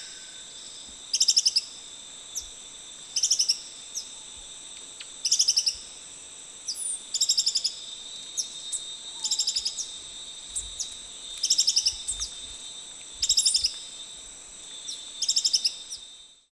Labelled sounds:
Swallow-winged Puffbird (Chelidoptera tenebrosa)
- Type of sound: alarm call